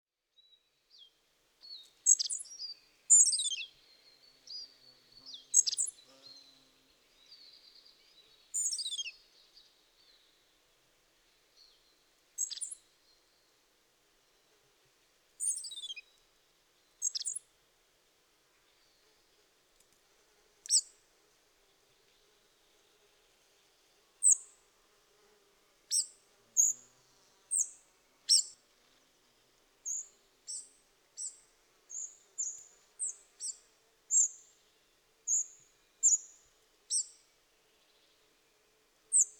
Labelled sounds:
Spotted Flycatcher (Muscicapa striata)
- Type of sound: song
- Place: Rönnbäck, Umeå, Västerbotten, Sweden
- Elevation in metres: 130
- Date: 2022-06-11 07:58
- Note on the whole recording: SNR: 51 dB(ISO/ITU) Recorded: General observations: Older pine forest grows on a hill. The Spotted Flycatcher sings from the top of a dead pine tree Clear skies. Temperature: 15°C/59°F. Northeasterly moderate breeze. Sound classification: Cramp, S. and Perrins, C. M. (ed.) (1993) The Birds of the Western Palearctic, Volume 7: Flycatchers to Shrikes. Oxford University Press, Oxford. Other distinguishable species: